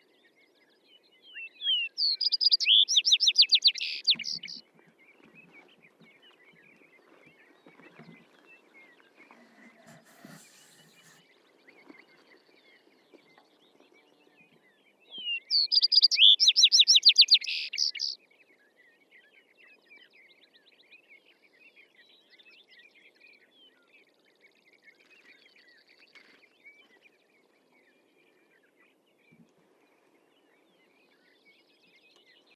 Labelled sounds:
Vesper Sparrow (Pooecetes gramineus)
- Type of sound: song